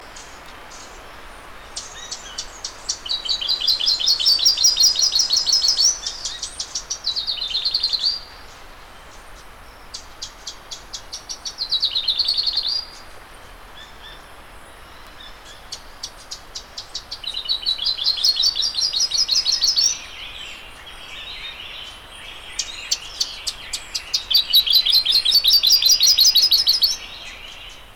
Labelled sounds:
Black-crested Warbler (Myiothlypis nigrocristata)
- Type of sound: song
- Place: Dinira National Park, Lara, Venezuela
- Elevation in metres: 2400
- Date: 2000-07-23 07:00
- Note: ID certainty 100%. (Archiv. tape 111 side A track 55 seq. A)